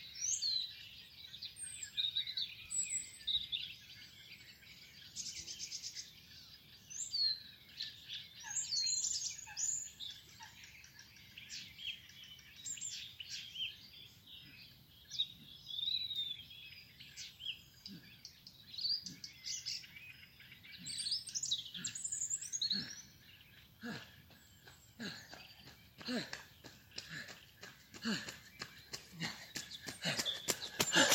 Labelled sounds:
Blyth's Reed Warbler (Acrocephalus dumetorum)
- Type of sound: song